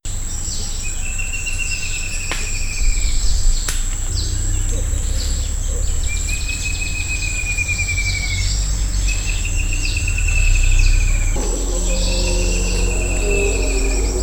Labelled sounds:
Spot-crowned Antvireo (Dysithamnus puncticeps)
- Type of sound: song
- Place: Pipeline Road, Soberania National Park, Panama
- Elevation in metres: 70
- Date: 2017-04-05 07:46
- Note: Songs at 0:00, 0:05, 0:08, 0:11. Sounds like two birds were singing. Recording was edited to delete howler monkeys and airplane noise